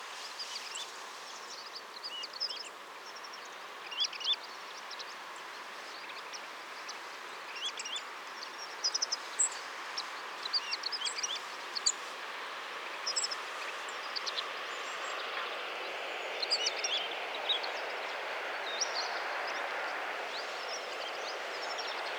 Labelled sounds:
Woodlark (Lullula arborea)
- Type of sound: call, flight call
- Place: Lège-Cap-Ferret, Gironde, Nouvelle-Aquitaine, France
- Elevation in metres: 10
- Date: 2019-10-21 09:00